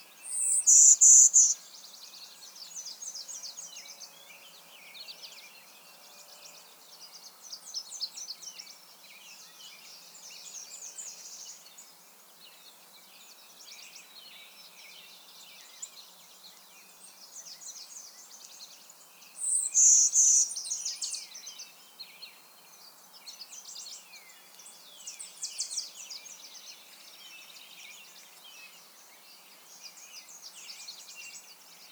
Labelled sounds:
Golden-winged Warbler (Vermivora chrysoptera)
- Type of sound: song